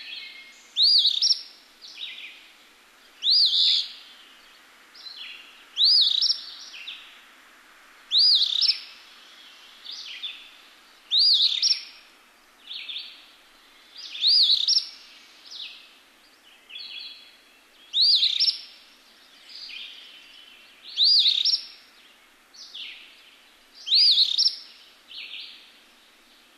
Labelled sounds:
Eastern Phoebe (Sayornis phoebe)
- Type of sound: song